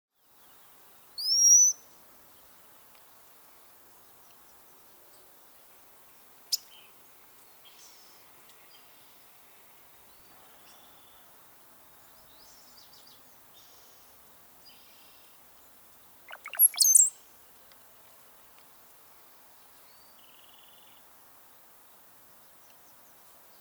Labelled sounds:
Brown-headed Cowbird (Molothrus ater)
- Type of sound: song
- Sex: male
- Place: Otay Mountain, near Dulzura, San Diego County, California, United States
- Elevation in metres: 1000
- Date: 2020-04-22 10:43